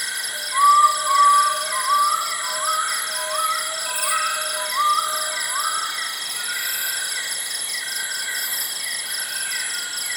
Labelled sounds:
Oriental Bay Owl (Phodilus badius)
- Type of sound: song